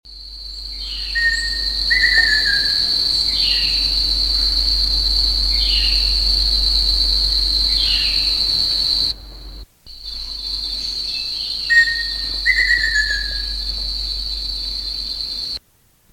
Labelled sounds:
Black-faced Antthrush (Formicarius analis)
- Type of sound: song
- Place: PNN Tamá, san Isidro Finca don Pablo Contreras, Colombia
- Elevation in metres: 1200
- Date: 1999-09-29